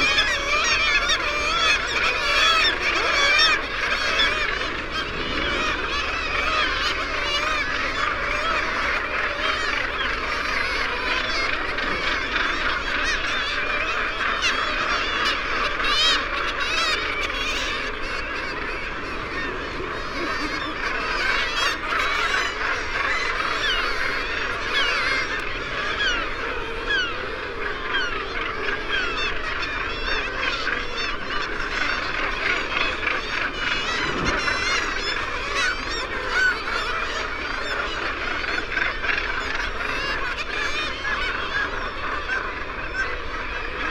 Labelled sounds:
Black-legged Kittiwake (Rissa tridactyla)